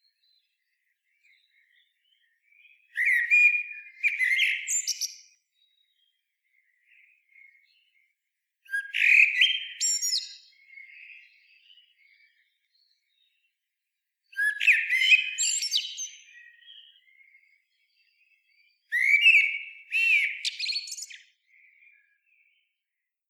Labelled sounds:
Common Blackbird (Turdus merula)
- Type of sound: song